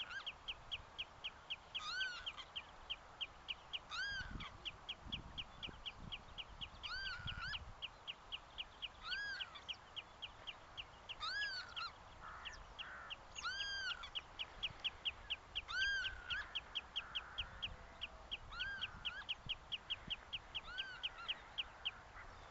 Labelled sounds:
Common Redshank (Tringa totanus)
- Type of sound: alarm call